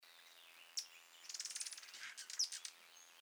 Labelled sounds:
Rivoli's Hummingbird (Eugenes fulgens)
- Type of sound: call, chase call, interaction rattles
- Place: Portal, Arizona, United States
- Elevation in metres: 1400
- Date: 2011-06-04 07:04